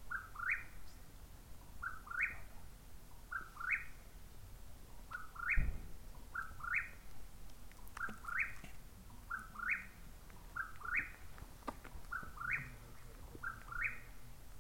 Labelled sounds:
Mexican Whip-poor-will (Antrostomus arizonae)
- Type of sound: song